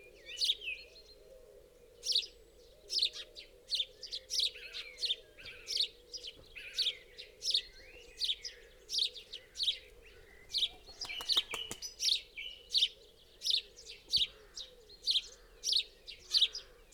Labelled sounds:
House Sparrow (Passer domesticus)
- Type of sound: call